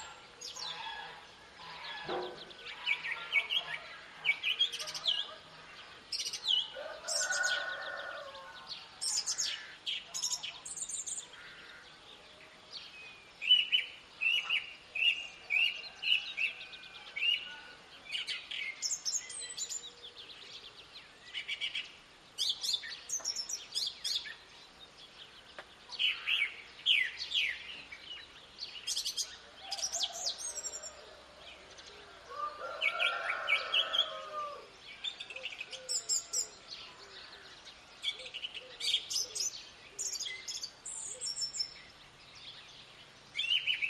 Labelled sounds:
Song Thrush (Turdus philomelos)
- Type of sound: song